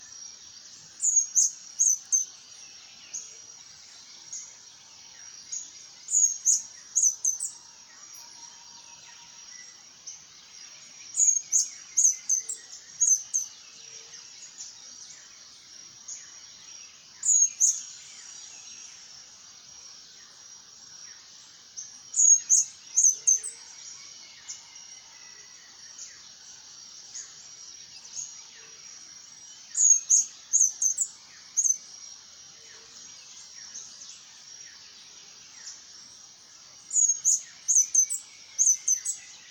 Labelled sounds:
Rufous-tailed Hummingbird (Amazilia tzacatl)
- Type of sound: song
- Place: El Valle de Antón, Coclé Province, Panama
- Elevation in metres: 600
- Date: 2021-06-10 06:09